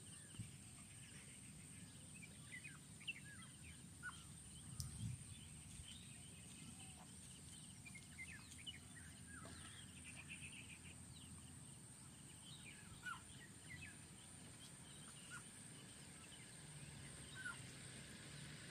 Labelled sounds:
Blue-faced Malkoha (Phaenicophaeus viridirostris)
- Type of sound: call